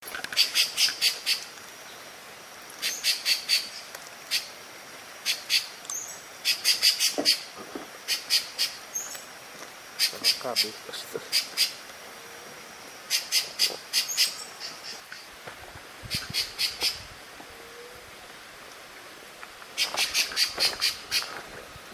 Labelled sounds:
Pale-breasted Thrush (Turdus leucomelas)
- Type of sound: alarm call
- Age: adult
- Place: Parque Estadual da Serra Dourada, Mossâmedes, Goiás, Brazil
- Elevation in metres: 950
- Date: 2023-12-23 17:56
- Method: in the hand